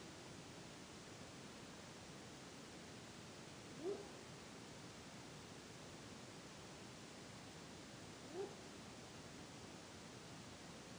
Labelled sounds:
Ural Owl (Strix uralensis)
- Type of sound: song